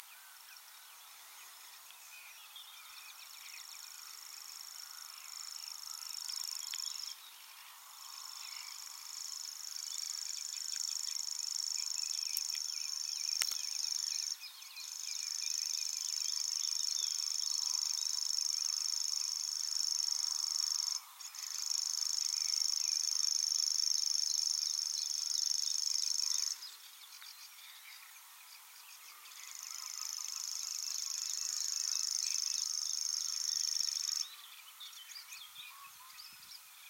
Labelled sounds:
Common Grasshopper Warbler (Locustella naevia)
- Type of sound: song
- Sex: male
- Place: Baston & Langtoft Pits, Lincolnshire, England, United Kingdom
- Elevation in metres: 10
- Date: 2020-04-12 06:00